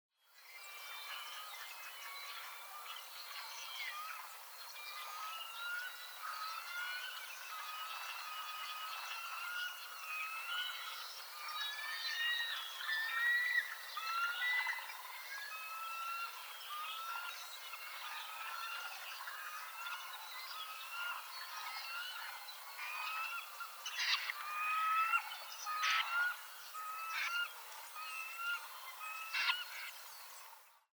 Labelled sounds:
Bald Eagle (Haliaeetus leucocephalus)
- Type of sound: call
- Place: River Lakes Conservation Area near Viera, Brevard Co, Florida, United States
- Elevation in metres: 0
- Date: 2011-11-30 07:25